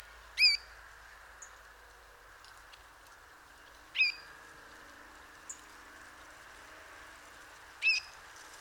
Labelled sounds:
Nutting's Flycatcher (Myiarchus nuttingi)
- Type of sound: call
- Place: MEX OAX MONTE ALBAN, Mexico
- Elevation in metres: 1800
- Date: 2021-02-02 09:30